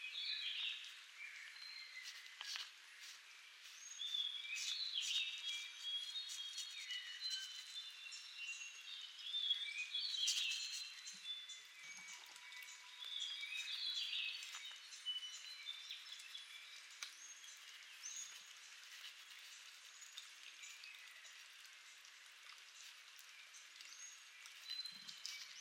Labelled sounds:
White-breasted Wood Wren (Henicorhina leucosticta)
- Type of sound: song